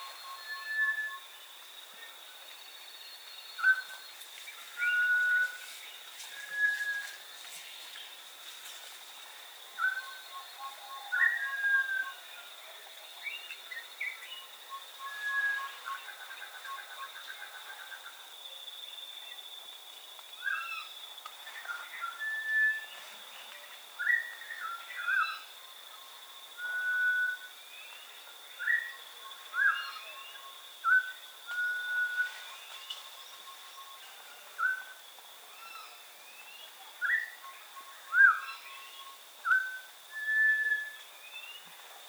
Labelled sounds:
Brown Illadopsis (Illadopsis fulvescens)